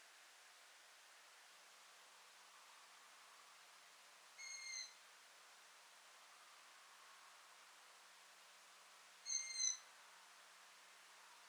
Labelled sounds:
Long-eared Owl (Asio otus)
- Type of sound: call